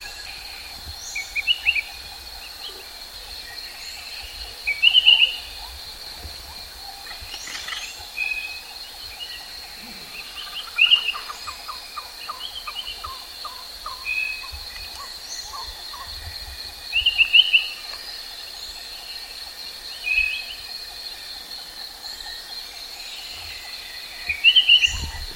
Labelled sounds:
Bornean Bulbul (Rubigula montis)
- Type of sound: call
- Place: Bakalalan, Sarawak, Borneo, Malaysia
- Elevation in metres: 1200
- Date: 2014-11-04 15:30